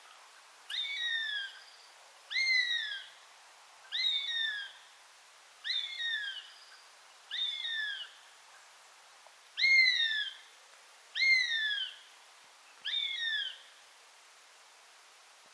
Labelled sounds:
Northern Goshawk (Accipiter gentilis)
- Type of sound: call
- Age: juvenile
- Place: Undisclosed (near Godalming), Surrey, England, United Kingdom
- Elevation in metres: 50
- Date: 2020-07-16 06:10